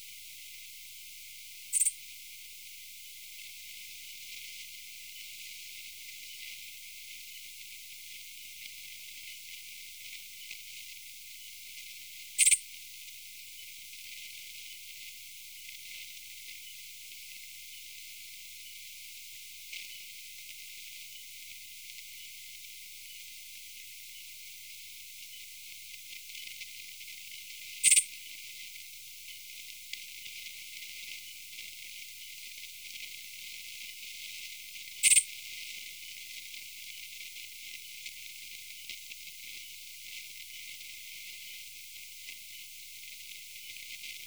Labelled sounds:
Promeca sumatrana
- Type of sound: calling song